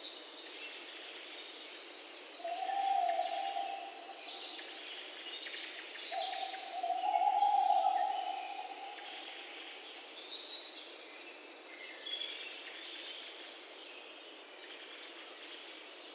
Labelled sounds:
Tawny Owl (Strix aluco)